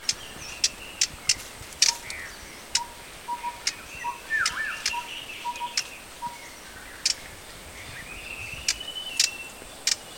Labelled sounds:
Aberrant Bush Warbler (Horornis flavolivaceus)
- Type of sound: call
- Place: Doi Lang, Fang District, Chiang Mai, Thailand
- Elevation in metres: 1600
- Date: 2014-02-26 08:30
- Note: One close to ground in grass and herbage along edge of road. Open evergreen slope at 1650m